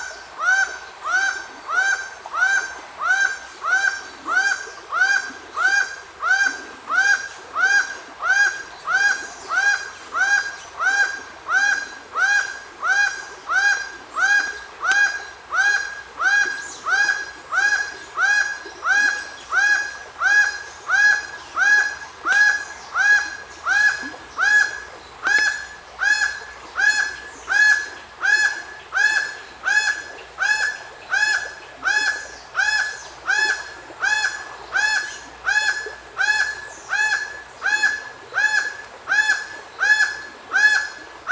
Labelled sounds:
Laughing Falcon (Herpetotheres cachinnans)
- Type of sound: call